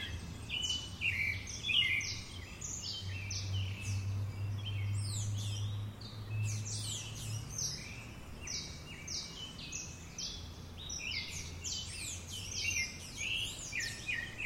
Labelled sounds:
Black-billed Thrush (Turdus ignobilis)
- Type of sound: dawn song